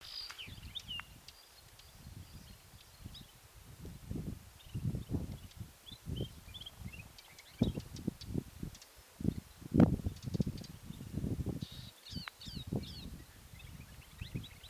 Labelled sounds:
Palestine Sunbird (Cinnyris osea)
- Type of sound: call
- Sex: male
- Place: Abha, Aseer Province, Saudi Arabia
- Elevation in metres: 2600
- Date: 2020-01-04 08:30